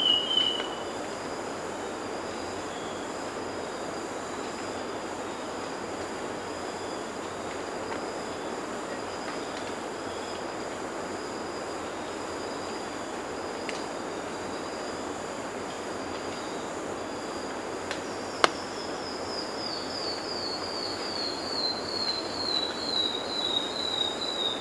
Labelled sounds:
Wing-banded Wren (Microcerculus bambla)
- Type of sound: song